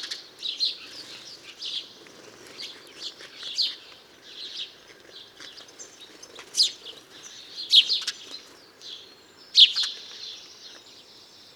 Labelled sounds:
House Sparrow (Passer domesticus)
- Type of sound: call